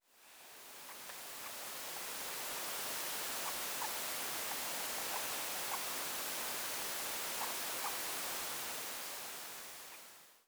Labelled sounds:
Crag Chilia (Ochetorhynchus melanurus)
- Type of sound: song, Low calls
- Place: Rio del Valle (1900 msnm), Chile
- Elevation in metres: 1900
- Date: 2023-07-26 16:30